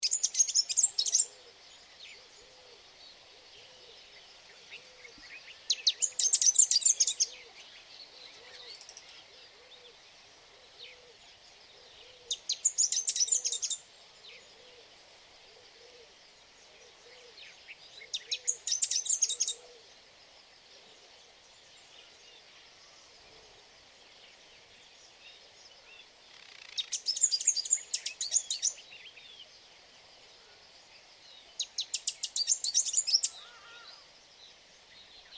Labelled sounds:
Red-chested Sunbird (Cinnyris erythrocercus)
- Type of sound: song
- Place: Speke Bay Lodge, Tanzania
- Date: 2007-04-09